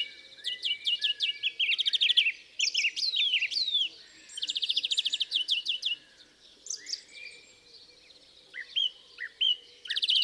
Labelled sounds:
European Greenfinch (Chloris chloris)